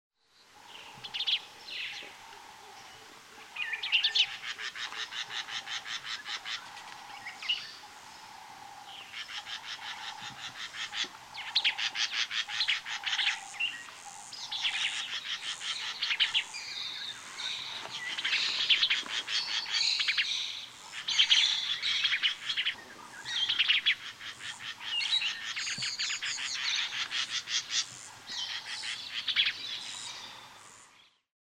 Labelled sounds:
Carp's Tit (Melaniparus carpi)
- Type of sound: call
- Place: Erongo Wilderness Lodge, Namibia
- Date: 2016-11-12 8:00